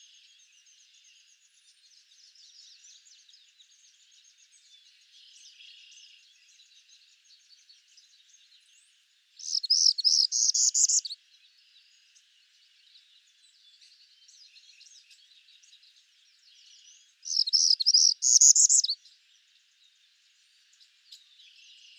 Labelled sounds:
Northern Parula (Setophaga americana)
- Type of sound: song